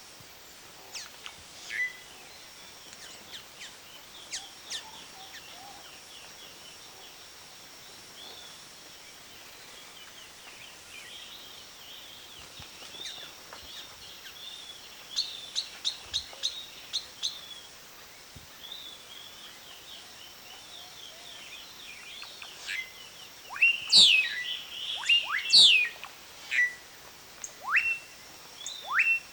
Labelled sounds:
Melodious Blackbird (Dives dives)